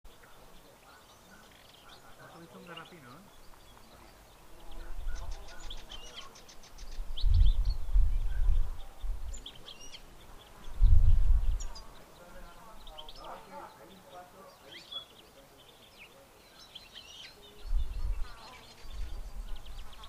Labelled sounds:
European Goldfinch (Carduelis carduelis)
- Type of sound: call, flight call, song
- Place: refugio de la serpiente, estepa, Sevilla, Andalucía, Spain
- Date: 2015-01-10
- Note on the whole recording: Goldfinches eating in a bird feeder. Mountains with forest of Pinus alepensis. Jilgueros comiendo en un comedero de pájaros. Montes con bosque de Pinus Alepensis